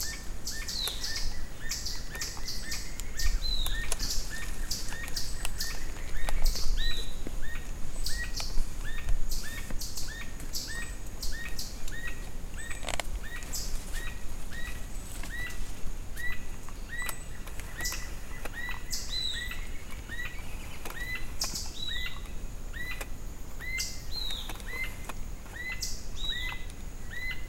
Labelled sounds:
Spot-winged Antbird (Myrmelastes leucostigma)
- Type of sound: call